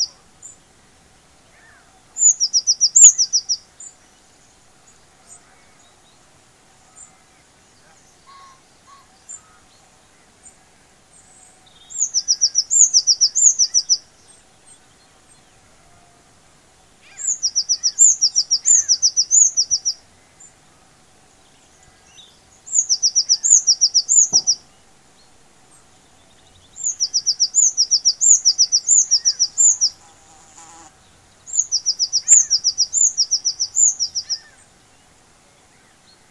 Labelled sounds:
Eurasian Blue Tit (Cyanistes caeruleus)
- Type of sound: song